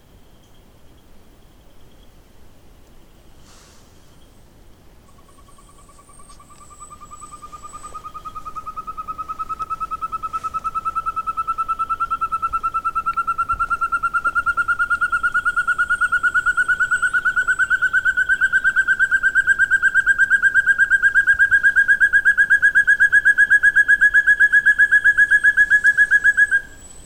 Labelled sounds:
Barred Antthrush (Chamaeza mollissima)
- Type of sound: song